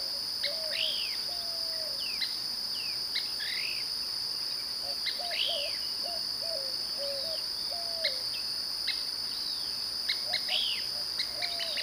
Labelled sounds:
Couch's Kingbird (Tyrannus couchii)
- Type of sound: song